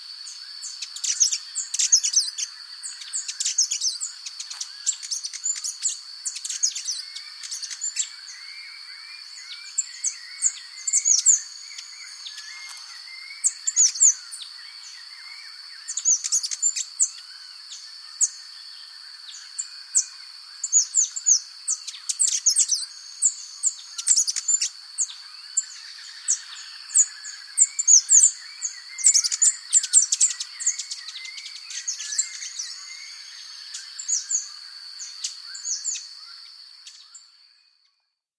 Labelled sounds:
Chestnut-vented Conebill (Conirostrum speciosum)
- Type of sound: call
- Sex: male
- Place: Reserva Ecológica de Guapi Açu (REGUA), RJ, Brazil
- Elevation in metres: 30
- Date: 2015-11-22 08:00
- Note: calls of a group of 3 males